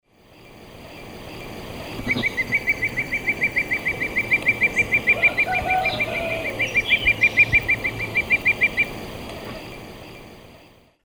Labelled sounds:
Great Black Hawk (Buteogallus urubitinga)
- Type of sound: song
- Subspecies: urubitinga
- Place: El Oro: upper Buenaventura reserve, Ecuador
- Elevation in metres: 900
- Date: 1997-11-17